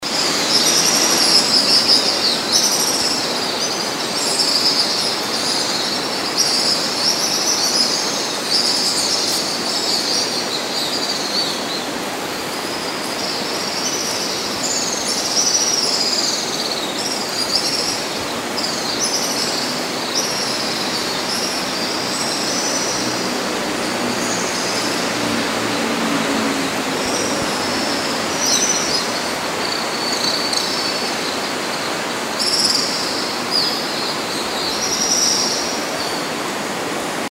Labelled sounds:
House Swift (Apus nipalensis)
- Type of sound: call
- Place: Kota Kinabalu, Sabah, Borneo, Malaysia
- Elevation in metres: 0
- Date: 2009-08-03
- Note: Birds flying in and out of the car park next to the hotel